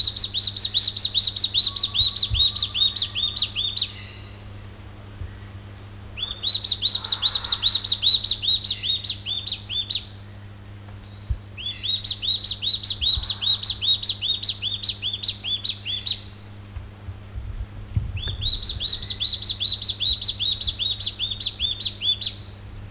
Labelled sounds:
Spot-backed Antbird (Hylophylax naevius)
- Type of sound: song